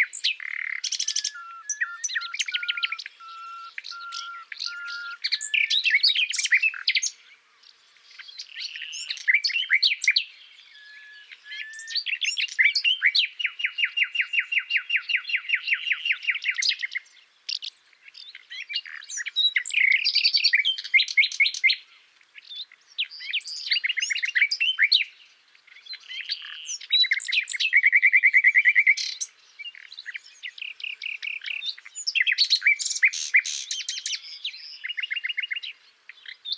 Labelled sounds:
Common Nightingale (Luscinia megarhynchos)
- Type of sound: song